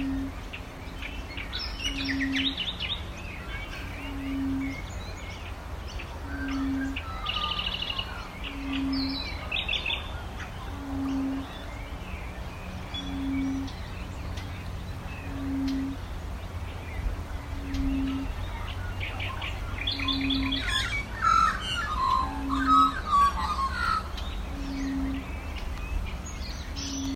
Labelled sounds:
Common Bronzewing (Phaps chalcoptera)
- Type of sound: song